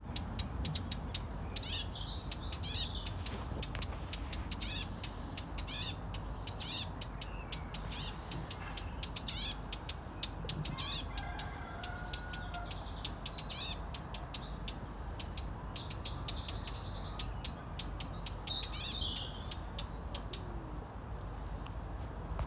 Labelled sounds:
Eurasian Blackcap (Sylvia atricapilla)
- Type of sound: alarm call
- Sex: male
- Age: adult
- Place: Highbridge CP (near Highbridge), Somerset, England, United Kingdom
- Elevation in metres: 10
- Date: 2024-05-03 10:07